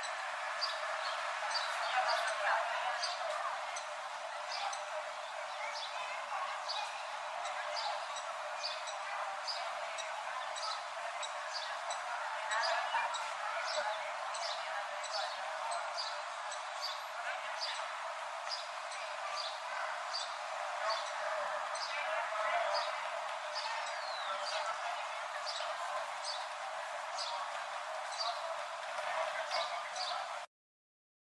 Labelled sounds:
Common Kestrel (Falco tinnunculus)